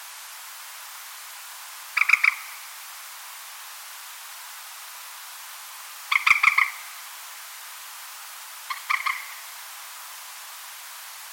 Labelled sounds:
Common Moorhen (Gallinula chloropus)
- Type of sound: flight call, nocturnal flight call
- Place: Farncombe, Surrey, England, United Kingdom
- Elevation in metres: 40
- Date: 2020-03-17 02:46